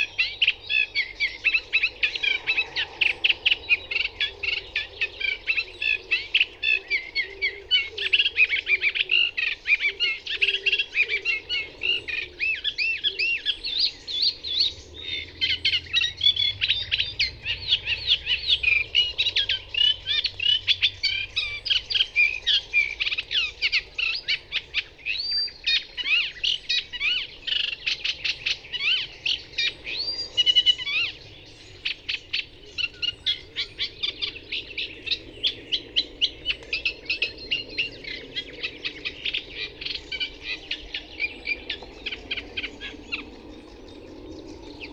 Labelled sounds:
Eurasian Reed Warbler (Acrocephalus scirpaceus)
- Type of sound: song